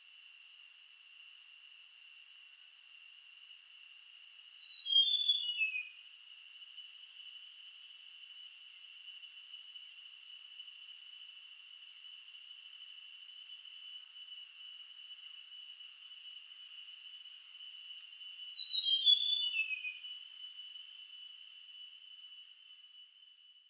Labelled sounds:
Indochinese Blue Flycatcher (Cyornis sumatrensis)
- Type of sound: song